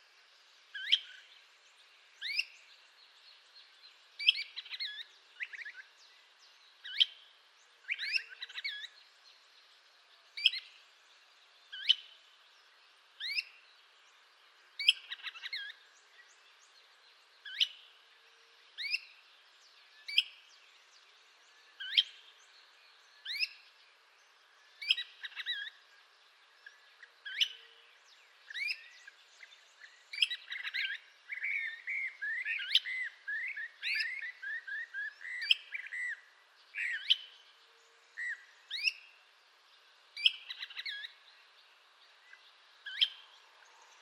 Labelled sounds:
Nutting's Flycatcher (Myiarchus nuttingi)
- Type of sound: dawn song